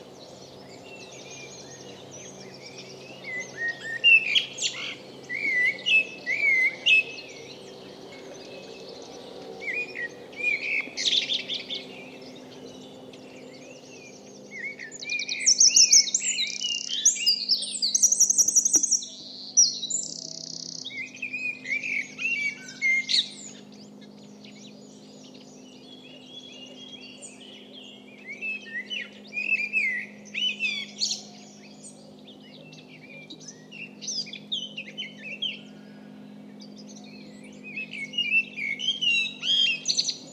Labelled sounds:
Common Blackbird (Turdus merula)
- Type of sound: song